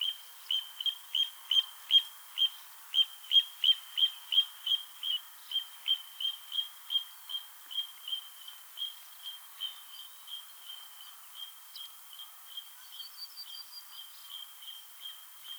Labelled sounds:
Little Ringed Plover (Charadrius dubius)